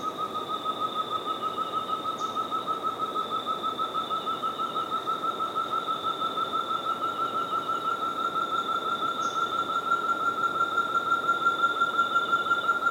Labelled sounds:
Schwartz's Antthrush (Chamaeza turdina)
- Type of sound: song